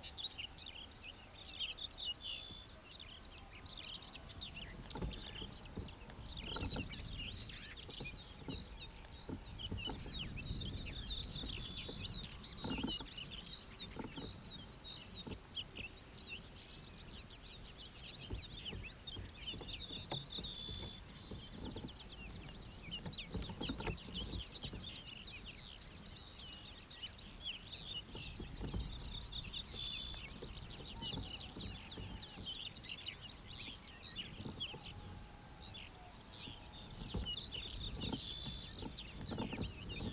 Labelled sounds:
Ortolan Bunting (Emberiza hortulana)
- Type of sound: song